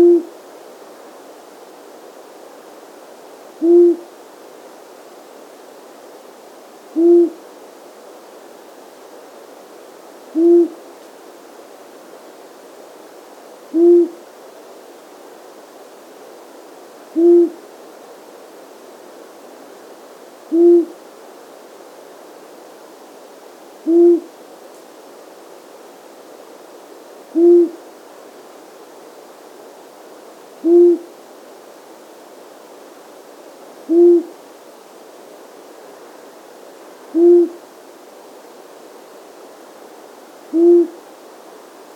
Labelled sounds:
Long-eared Owl (Asio otus)
- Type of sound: song